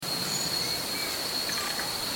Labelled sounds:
Yellow-crowned Tyrannulet (Tyrannulus elatus)
- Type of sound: song
- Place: Simacota, Santander, Colombia
- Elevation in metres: 130
- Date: 2016-02-26 17:30
- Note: Heard in foredt edge in a small fragment of secundary vegetation between a extensive pasture in la Rochela. Recording distance was 50 meters. Cut was amplified